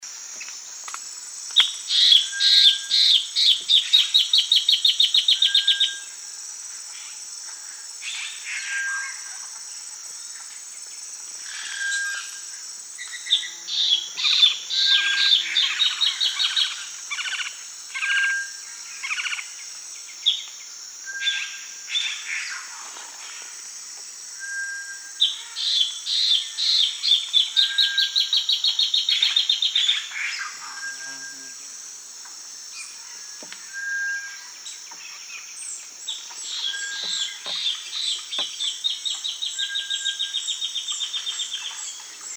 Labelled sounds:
Striated Antbird (Drymophila devillei)
- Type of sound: song, st1 male song
- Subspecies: devillei
- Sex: male
- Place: Reserva Extrativista Alto Juruá. Caipora, Brazil
- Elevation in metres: 240
- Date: 1999-09-19 07:30
- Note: bamboo on one side of trail, low cecropias on other - same bird as in XC88967